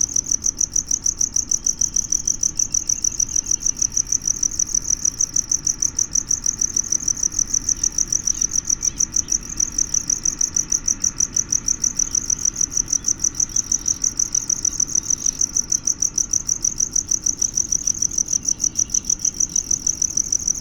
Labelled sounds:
Indian House Cricket (Gryllodes sigillatus)